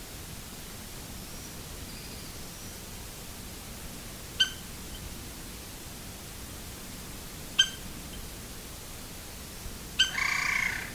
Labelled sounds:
Lineated Woodpecker (Dryocopus lineatus)